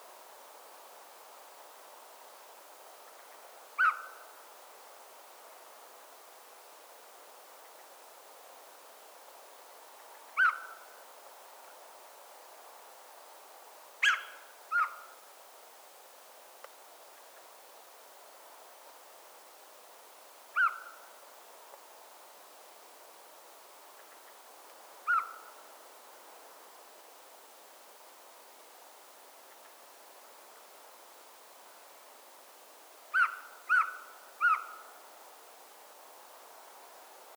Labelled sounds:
Siberian Jay (Perisoreus infaustus)
- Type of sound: call